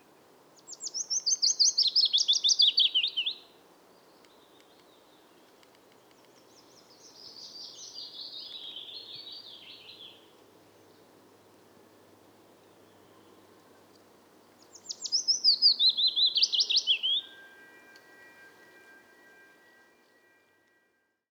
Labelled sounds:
Willow Warbler (Phylloscopus trochilus)
- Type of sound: song